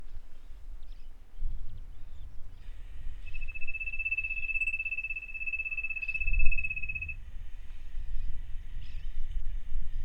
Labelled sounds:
Spotted Nothura (Nothura maculosa)
- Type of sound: song
- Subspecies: chacoensis
- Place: Neuhof 3, Presidente Hayes, Paraguay
- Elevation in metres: 120
- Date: 2016-08-29 15:00
- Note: Open field. Several birds calling in response to playback of Nothura maculosa recording XC319690